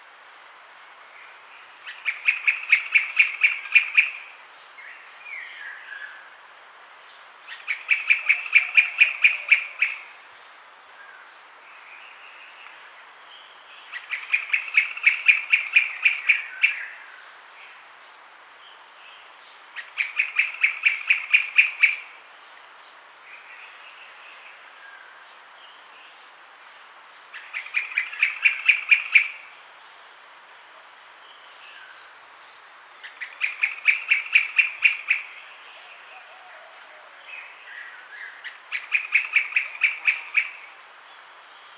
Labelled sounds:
White-collared Foliage-gleaner (Anabazenops fuscus)
- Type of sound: song